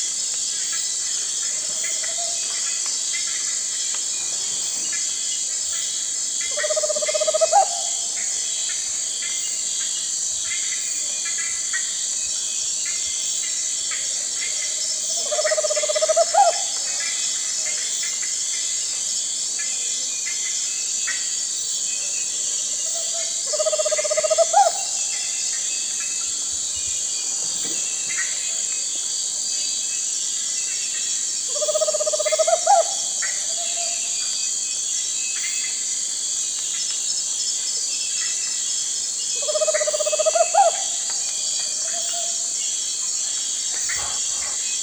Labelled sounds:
Tropical Screech Owl (Megascops choliba)
- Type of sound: song